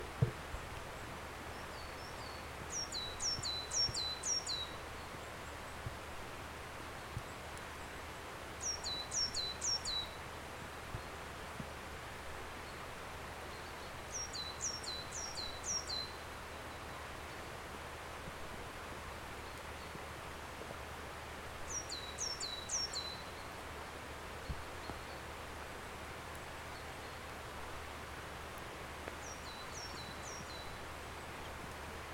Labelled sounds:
Coal Tit (Periparus ater)
- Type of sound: song
- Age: adult
- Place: Kinloch, Isle of Rum, Scotland, United Kingdom
- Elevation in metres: 20
- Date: 2021-04-18 10:13